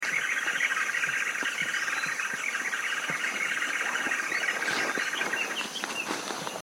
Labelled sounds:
White-headed Wood Hoopoe (Phoeniculus bollei)
- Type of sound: call
- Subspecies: jacksoni
- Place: Ruhija, Bwindi Impenetrable Forest, Kisoro, Western Region, Uganda
- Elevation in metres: 2400
- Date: 2014-01-19